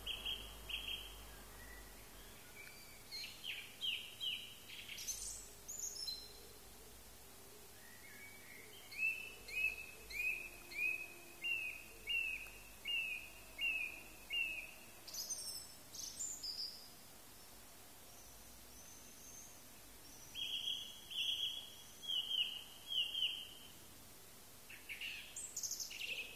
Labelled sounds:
Song Thrush (Turdus philomelos)
- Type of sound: song